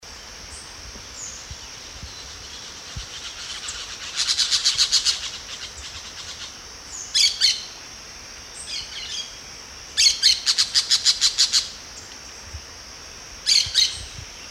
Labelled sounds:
Orange-chinned Parakeet (Brotogeris jugularis)
- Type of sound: birds near nests
- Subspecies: jugularis
- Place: Magdalena: San Lorenzo ridge, Sierra Nevada de Santa Marta 1425 call, calls of, Colombia
- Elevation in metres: 4
- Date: 2007-02-23 08:35